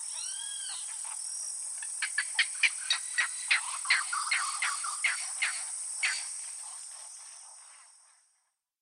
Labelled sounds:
Striated Heron (Butorides striata)
- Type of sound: flight call
- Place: Reserva Ecológica de Guapi Açu (REGUA), RJ, Brazil
- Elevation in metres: 30
- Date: 2015-10-29 17:00